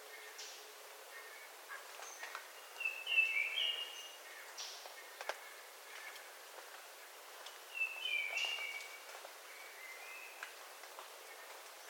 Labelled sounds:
Olive-flanked Ground Robin (Cossypha anomala)
- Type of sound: song